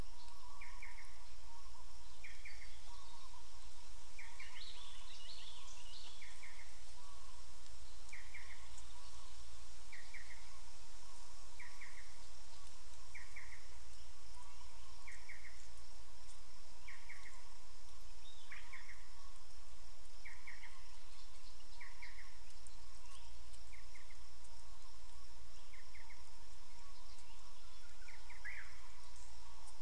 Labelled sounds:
Striated Pardalote (Pardalotus striatus)
- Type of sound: song
- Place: NBF03, Kakadu, West Arnhem Shire, Northern Territory, Australia
- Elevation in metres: 50
- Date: 2018-04-17 06:50